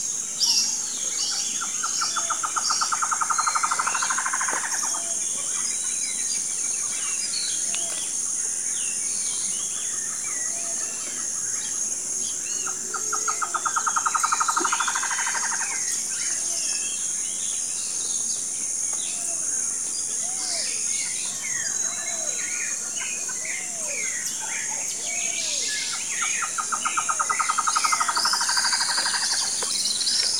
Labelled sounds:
Black-headed Trogon (Trogon melanocephalus)
- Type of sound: song
- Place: Los Chiles, Provincia de Alajuela, Costa Rica
- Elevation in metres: 40
- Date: 2019-07-18 06:30